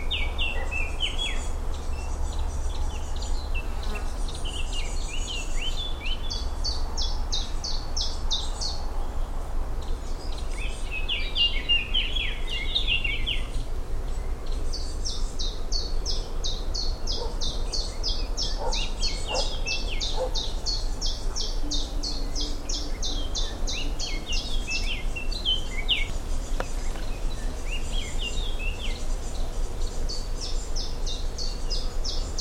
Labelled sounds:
Common Chiffchaff (Phylloscopus collybita)